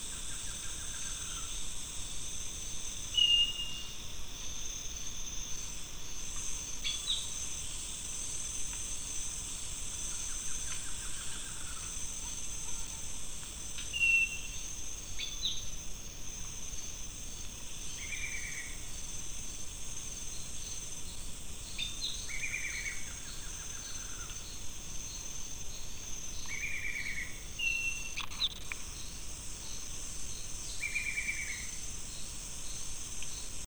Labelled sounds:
Southern Nightingale-Wren (Microcerculus marginatus)
- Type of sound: song